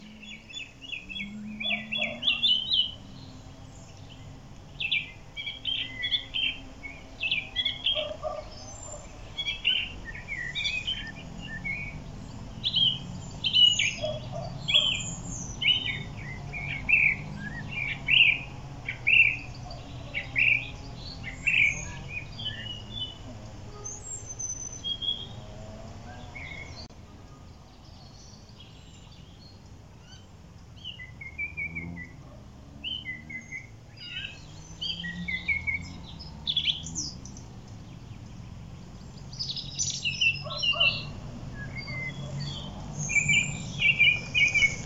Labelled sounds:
Song Thrush (Turdus philomelos)
- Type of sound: song
- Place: Valdagno, Provincia di Vicenza, Veneto, Italy
- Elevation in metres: 850
- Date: 2021-03-06 16:00